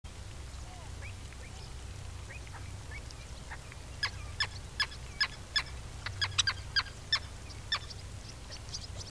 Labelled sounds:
Common Tern (Sterna hirundo)
- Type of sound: call
- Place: salinas de bonanza, sanlúcar de barrameda, cádiz, andalucía, Spain
- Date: 2016-06-18
- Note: Reclamos esporádicos de un par de aves en una zona de pesca en una tabla de salina. Ésta está situada cerca de una estación de bombeo la cual al funcionar mueve pequeños animalillos a la superficie que las aves comen